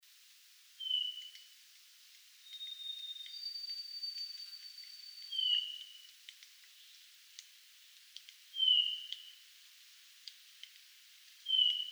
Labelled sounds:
Hermit Thrush (Catharus guttatus)
- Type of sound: call
- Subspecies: guttatus
- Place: Luyben Mainline Access Road, Liard Highway, British Columbia, Canada
- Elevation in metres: 500
- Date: 2014-06-15 14:54
- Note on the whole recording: Individual No 1 recorded here today; the clear, whistled call; Individuals 1 and 2 were in an area of black spruce bogs; the species was scarce in this area (Swainson's was common)